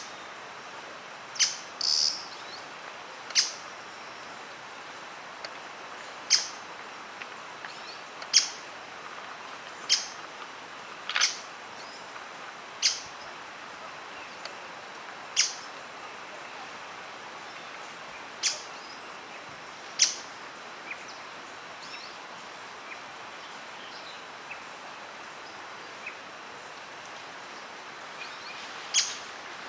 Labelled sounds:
Buff-browed Foliage-gleaner (Syndactyla rufosuperciliata)
- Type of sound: song